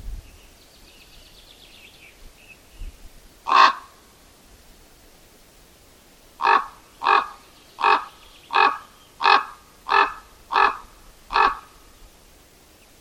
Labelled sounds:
Northern Raven (Corvus corax)
- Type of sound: call